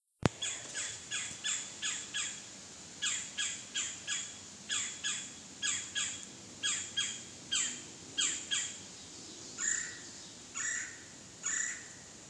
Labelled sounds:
Red-bellied Woodpecker (Melanerpes carolinus)
- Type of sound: 2 Different Calls, call
- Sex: male
- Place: Millbury, Worcester, Massachusetts, United States
- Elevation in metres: 190
- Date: 2013-06-15 10:30
- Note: 2 of them in total-but only 1 recorded. No playback used